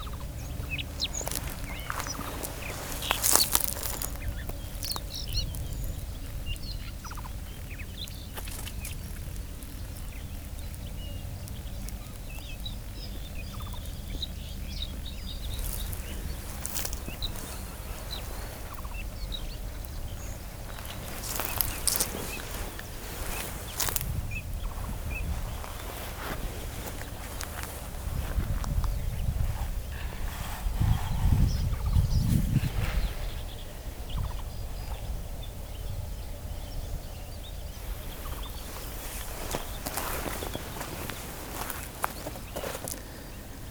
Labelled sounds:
Pallid Harrier (Circus macrourus)
- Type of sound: flight call